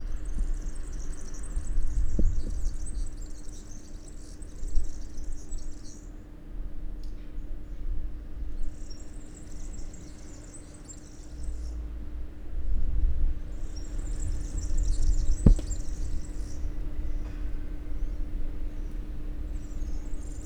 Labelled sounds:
European Serin (Serinus serinus)
- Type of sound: song
- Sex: male
- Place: Aix-en-Provence, Bouches-du-Rhône, Provence-Alpes-Côte d'Azur, France
- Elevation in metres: 160
- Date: 2020-03-06 10:00